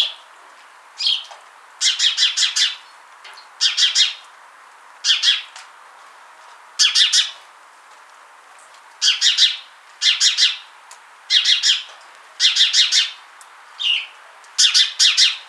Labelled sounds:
House Sparrow (Passer domesticus)
- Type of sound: call